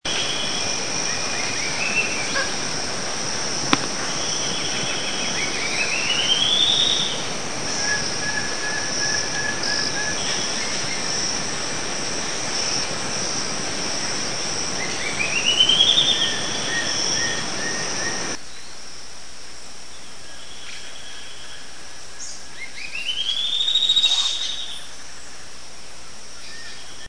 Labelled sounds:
Olivaceous Woodcreeper (Sittasomus griseicapillus)
- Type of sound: song
- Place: Tucuruí dam, left margin of the lake, state of Pará, Brazil
- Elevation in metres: 70
- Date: 2005-08-28 10:00